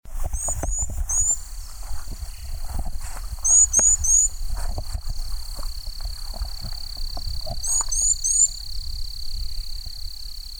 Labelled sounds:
Red-cheeked Cordon-bleu (Uraeginthus bengalus)
- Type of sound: song
- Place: Ikoma, Mara, Tanzania
- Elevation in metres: 1500
- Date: 2011-11-16 08:27